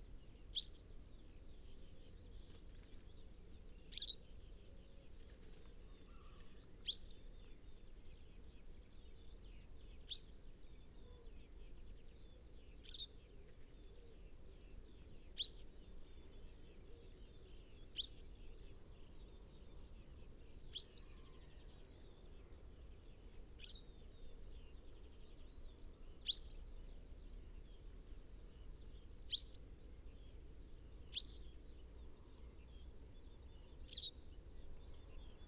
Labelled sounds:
Western Yellow Wagtail (Motacilla flava)